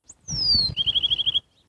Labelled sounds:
Bewick's Wren (Thryomanes bewickii)
- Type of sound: song
- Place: Tláhuac, Mexico City, Mexico
- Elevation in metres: 2200
- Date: 2019-03-16 06:30
- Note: grabado con Rode Compact On-Camera Microphone en celular Moto g5 plus con la aplicación RecforgeII